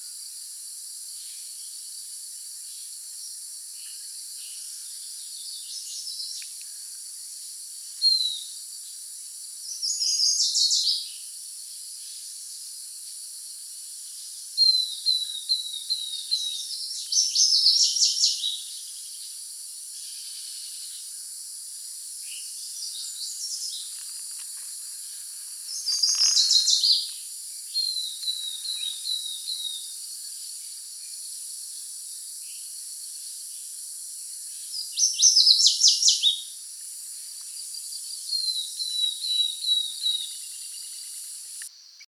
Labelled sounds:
Northern Beardless Tyrannulet (Camptostoma imberbe)